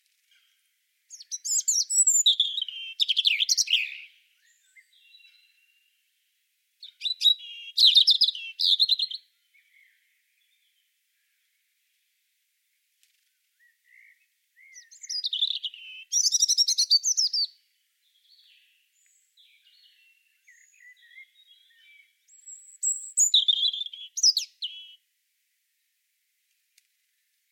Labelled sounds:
European Robin (Erithacus rubecula)
- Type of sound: song
- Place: Berne, Bern District, Canton of Bern, Switzerland
- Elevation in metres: 550
- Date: 2014-04-10 20:00